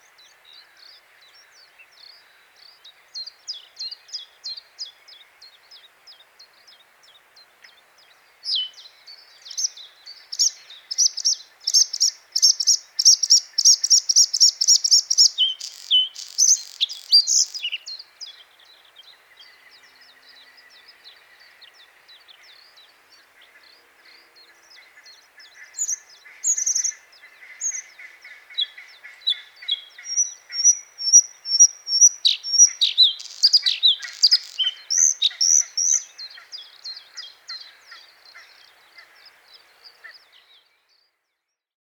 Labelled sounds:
Bluethroat (Luscinia svecica)
- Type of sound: song